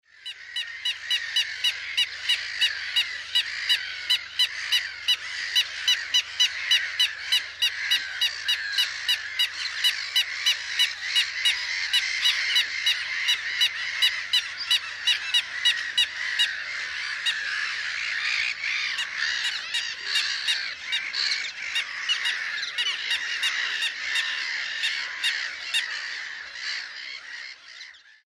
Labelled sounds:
Little Gull (Hydrocoloeus minutus)
- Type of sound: call
- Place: Eyvind Johnsons väg (near Boden), Boden Municipality, Norrbottens län, Sweden
- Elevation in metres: 10
- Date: 2019-06-30 07:00
- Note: Adult on ground calling. Other adult Little Gulls calling in the background, along with a swarm of Black-headed